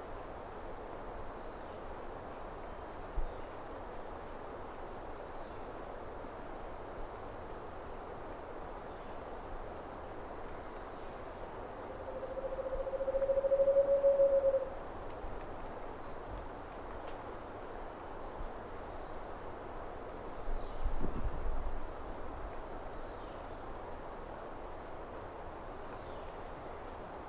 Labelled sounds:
Scaled Antpitta (Grallaria guatimalensis)
- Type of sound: song